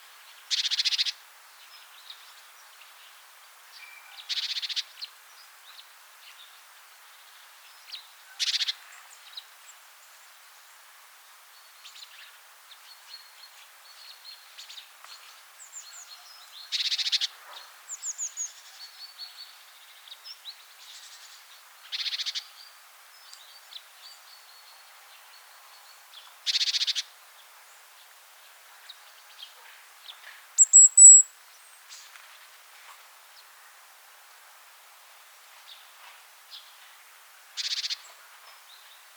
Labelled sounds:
Great Tit (Parus major)
- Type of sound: alarm call, call
- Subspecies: major
- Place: Poland Kuligow, Mazowieckie region, Poland
- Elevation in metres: 90
- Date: 2012-02-18 11:17